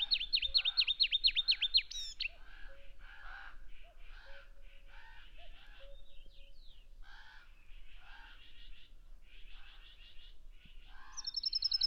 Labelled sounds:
Taiga Flycatcher (Ficedula albicilla)
- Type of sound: song